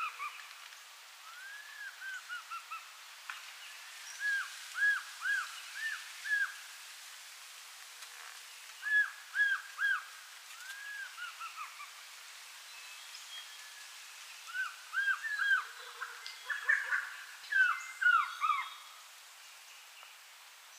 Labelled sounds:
Collared Trogon (Trogon collaris)